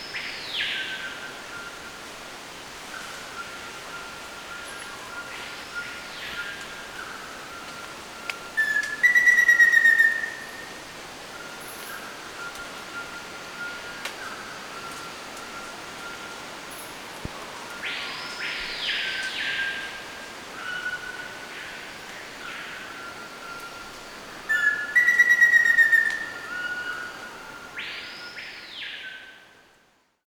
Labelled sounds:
Black-faced Antthrush (Formicarius analis)
- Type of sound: song